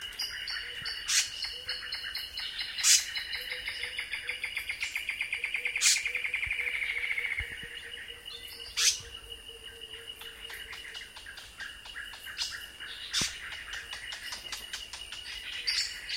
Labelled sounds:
Blue Malkoha (Ceuthmochares aereus)
- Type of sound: song
- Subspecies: flavirostris
- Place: Parc National d'Azagny, Ivory Coast
- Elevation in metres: 10
- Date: 2016-09-17 09:30
- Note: Sharp calls are that of a juvenile of Red-vented malimbe